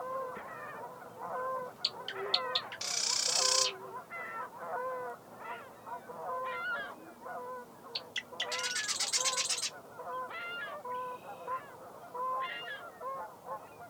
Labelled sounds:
Marsh Wren (Cistothorus palustris)
- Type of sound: song